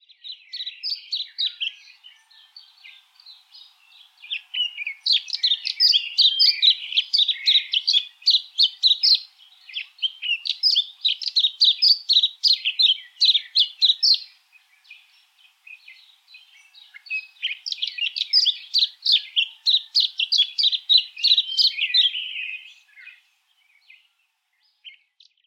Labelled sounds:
Orange River White-eye (Zosterops pallidus)
- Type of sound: song
- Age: adult
- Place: City of Matlosana (near Klerksdorp), Southern DC, North West, South Africa
- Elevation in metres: 1300
- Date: 2022-01-02 04:30
- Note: In suburban garden